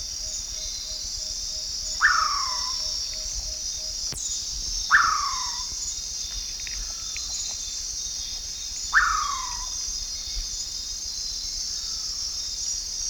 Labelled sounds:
Ocellated Poorwill (Nyctiphrynus ocellatus)
- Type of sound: song